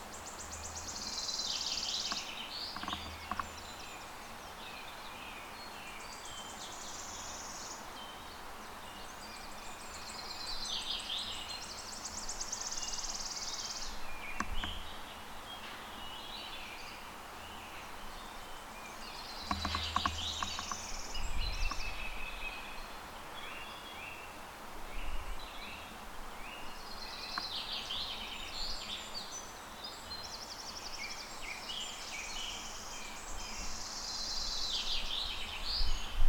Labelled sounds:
Wood Warbler (Phylloscopus sibilatrix)